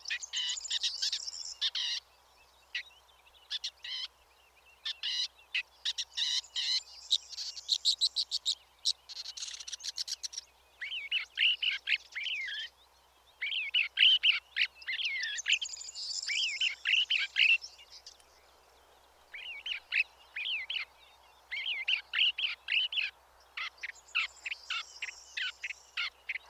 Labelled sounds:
Woodchat Shrike (Lanius senator)
- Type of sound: song